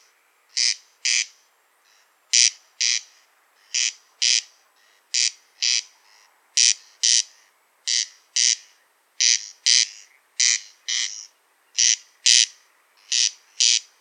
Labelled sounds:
Corn Crake (Crex crex)
- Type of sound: song